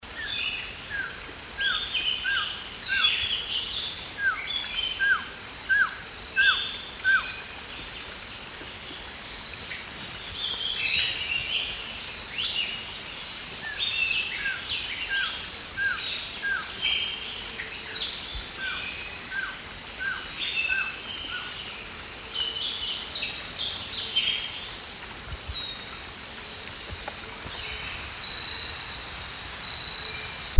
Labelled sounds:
Masked Trogon (Trogon personatus)
- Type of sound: song
- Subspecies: sanctaemartae
- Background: Turdus flavipes (song)
- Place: Magdalena: San Lorenzo ridge, Sierra Nevada de Santa Marta, Colombia
- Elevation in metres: 1600
- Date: 2007-02-23 05:55
- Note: Humid forest. Krabbe (2008) cut 2. Tape reference: B 126-128